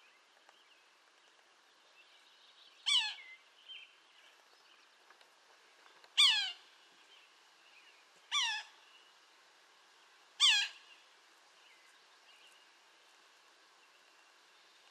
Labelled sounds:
Red-naped Sapsucker (Sphyrapicus nuchalis)
- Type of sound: call